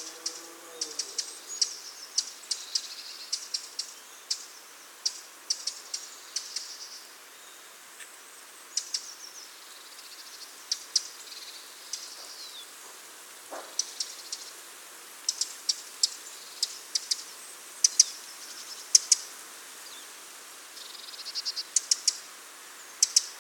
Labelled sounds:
Eurasian Wren (Troglodytes troglodytes)
- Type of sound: alarm call